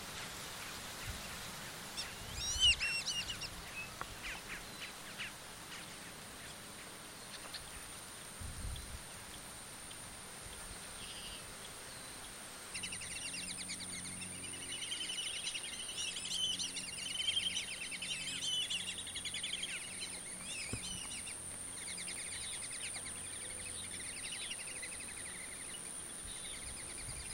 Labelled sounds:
Black-bellied Whistling Duck (Dendrocygna autumnalis)
- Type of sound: begging call, call
- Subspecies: fulgens
- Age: juvenile
- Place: Hardeeville, Jasper, South Carolina, United States
- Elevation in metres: 4
- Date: 2013-07-05 10:00
- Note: Recording amplification was boosted. No other changes. It includes the call of adult birds in flight which left the area and returned shortly thereafter. It also includes the calling of presumed whistling-duck chicks. The area in question is a wet meadow with dense stands of short grass on the Savannah National Wildlife Refuge, South Carolina. It is used for nesting by Black-necked Stilts as well, but none were evident on this day